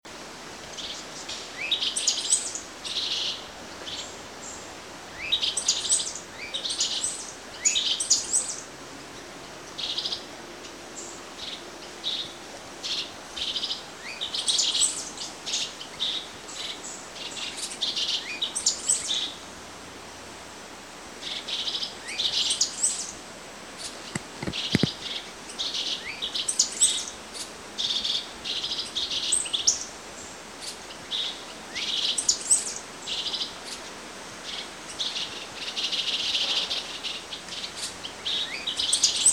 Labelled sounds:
Olive-backed Euphonia (Euphonia gouldi)
- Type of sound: song
- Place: La Selva, Sarapiqui, Heredia, Costa Rica
- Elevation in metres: 35
- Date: 1993-12-06